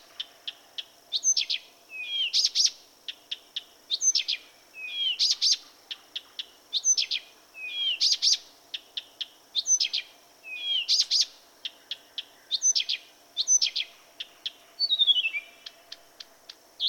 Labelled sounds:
Blyth's Reed Warbler (Acrocephalus dumetorum)